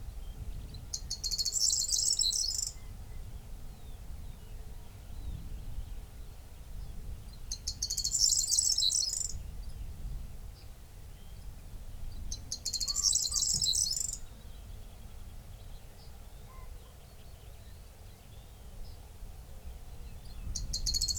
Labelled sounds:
Corn Bunting (Emberiza calandra)
- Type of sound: song